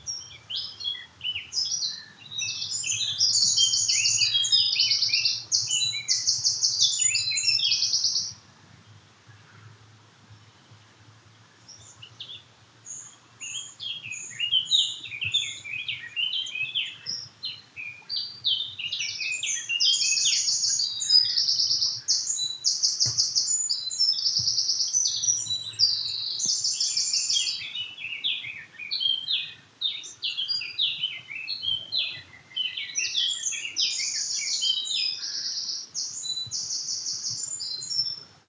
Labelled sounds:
Eurasian Blackcap (Sylvia atricapilla)
- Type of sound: song